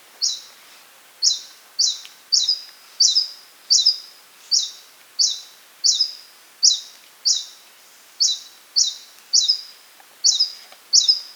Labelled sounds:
Hume's Leaf Warbler (Phylloscopus humei)
- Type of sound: call